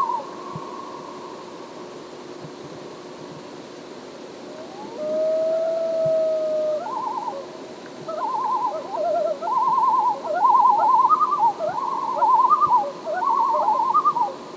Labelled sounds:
Common Loon (Gavia immer)
- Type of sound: call